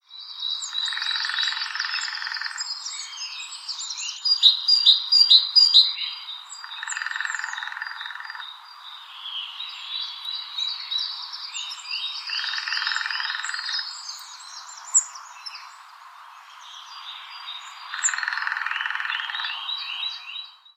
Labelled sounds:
Lesser Spotted Woodpecker (Dryobates minor)
- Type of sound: drumming
- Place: Germany Riesewohld, Dithmarschen, Schleswig-Holstein, Germany
- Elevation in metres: 25
- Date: 2008-04-15